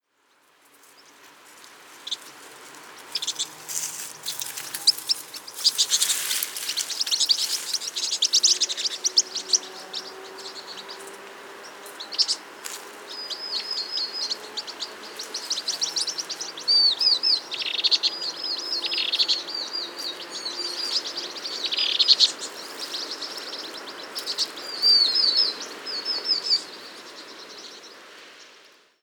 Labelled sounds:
Vinous-throated Parrotbill (Sinosuthora webbiana)
- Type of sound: call, flight call
- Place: Biandronno, Varese, Lombardia, Italy
- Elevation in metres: 240
- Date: 2015-01-04 12:00